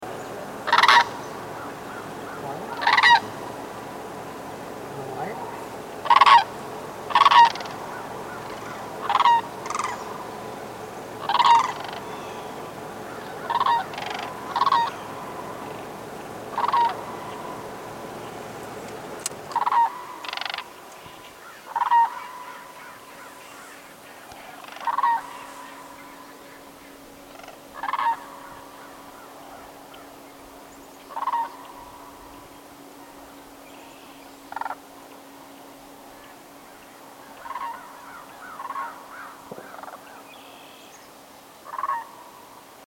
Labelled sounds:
Sandhill Crane (Antigone canadensis)
- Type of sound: flight call
- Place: Sherburne NWR, Sherburne, Minnesota, United States
- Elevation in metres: 300
- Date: 2012-10-20 09:30
- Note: A single bird flying directly over the car and landing about 200m away in a grassy field to join a flock of approximately 50 other cranes. Some muffled talking audible. Car engine cut about halfway through the recording. Part of the approximately 5000 cranes staging here for fall migration